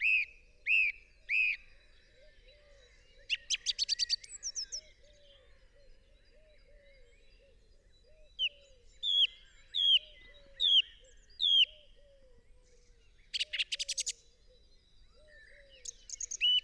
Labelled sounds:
Song Thrush (Turdus philomelos)
- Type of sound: song